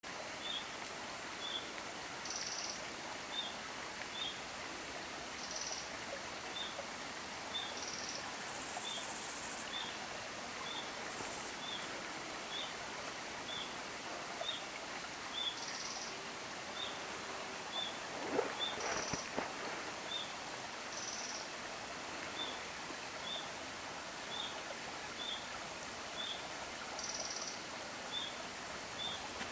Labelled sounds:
Red-breasted Flycatcher (Ficedula parva)
- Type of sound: call
- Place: Abchasia, Pizunda, Georgia
- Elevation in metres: 80
- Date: 2014-08-20 17:00